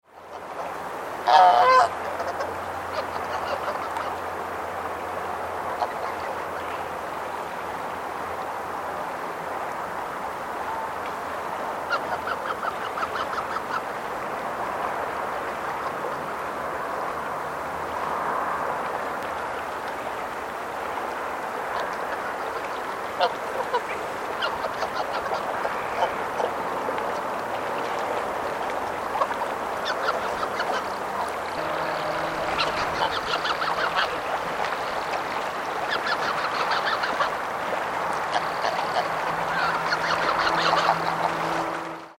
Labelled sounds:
Greylag Goose (Anser anser)
- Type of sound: call
- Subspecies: anser
- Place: Quintáns, Isorna, Rianxo, Galicia, Spain
- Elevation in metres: 0
- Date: 2021-11-06 16:00